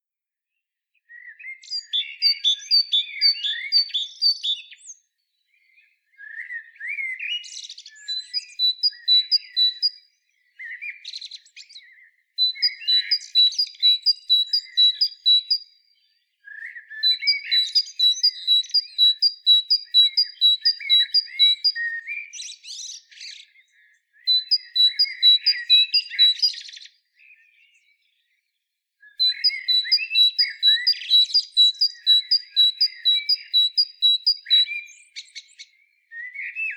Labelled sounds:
Great Tit (Parus major)
- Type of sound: song
- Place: Essen-Werden, Ruhrgebiet, Nordrhein-Westfalen, Germany
- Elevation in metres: 90
- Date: 2017-03-25 05:56